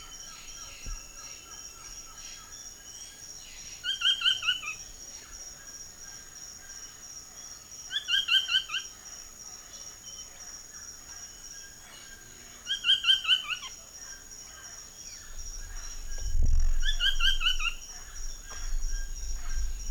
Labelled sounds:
Buff-throated Foliage-gleaner (Automolus ochrolaemus)